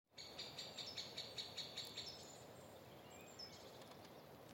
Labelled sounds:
Middle Spotted Woodpecker (Dendrocoptes medius)
- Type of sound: alarm call
- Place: Sila National Park, Province of Cosenza, Calabria, Italy
- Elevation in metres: 1600
- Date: 2024-03-26 16:27